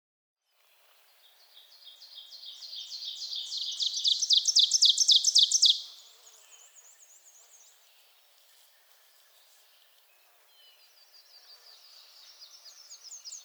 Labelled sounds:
Ovenbird (Seiurus aurocapilla)
- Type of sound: song
- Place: Moosehorn NWR, Edmunds Division, Washington Co, Maine, United States
- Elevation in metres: 20
- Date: 2012-05-23 08:01
- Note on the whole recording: at least two ovenbirds singing